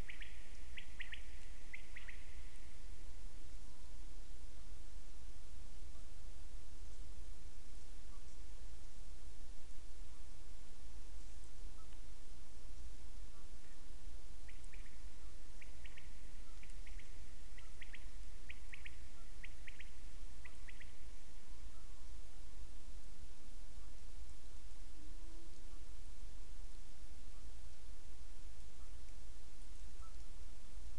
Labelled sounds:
Common Quail (Coturnix coturnix)